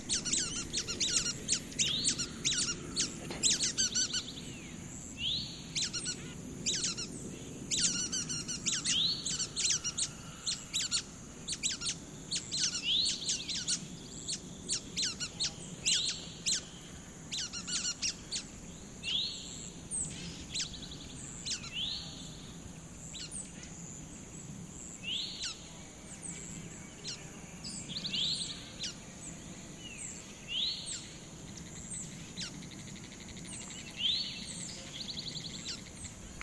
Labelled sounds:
Brown-headed Nuthatch (Sitta pusilla)
- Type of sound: alarm call
- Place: Liberty County, Georgia, United States
- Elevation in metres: 40
- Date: 2014-06-18 10:30
- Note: A nesting site was inadvertently disturbed by my screech-owl imitation to attract towhees. The birds were calling from a deciduous tree. There is no alteration to this file